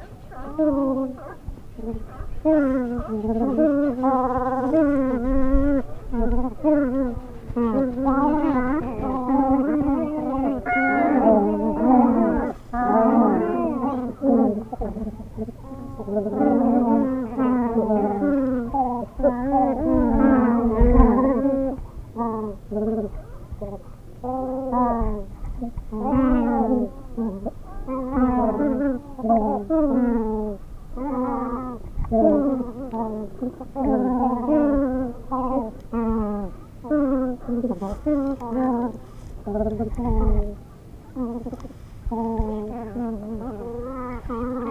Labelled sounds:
Pelagic Cormorant (Urile pelagicus)
- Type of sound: call